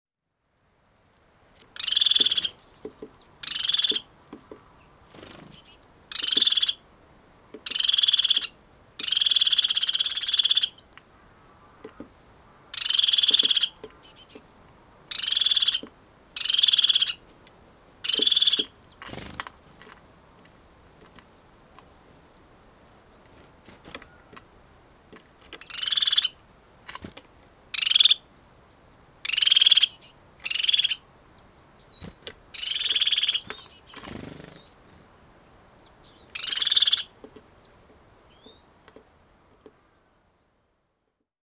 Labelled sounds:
European Crested Tit (Lophophanes cristatus)
- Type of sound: song
- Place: Saint-Ferréol-d'Auroure, Haute-Loire, Auvergne, France
- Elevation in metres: 600
- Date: 2006-02-11 09:00
- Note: A Lophophanes cristatus is singing and eating at the feeding place, surounded by the noise of the wings of several Parus major